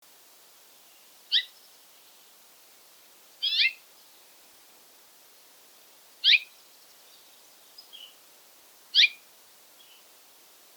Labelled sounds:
House Finch (Haemorhous mexicanus)
- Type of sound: call
- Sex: female
- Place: Geneva, Jefferson County, Oregon, United States
- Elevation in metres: 850
- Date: 2018-06-09 10:25